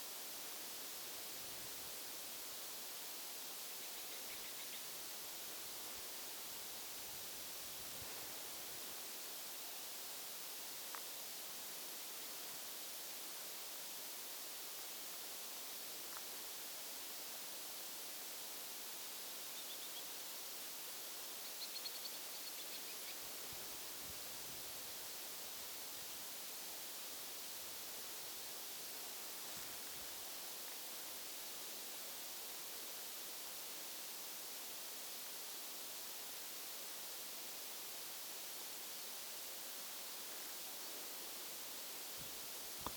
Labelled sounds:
White-throated Swift (Aeronautes saxatalis)
- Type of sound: call